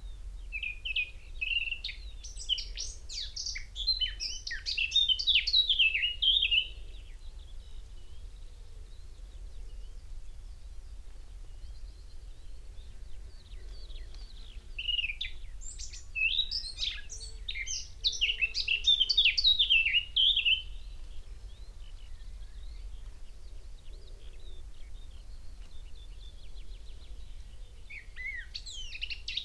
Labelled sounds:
Eurasian Blackcap (Sylvia atricapilla)
- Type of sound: song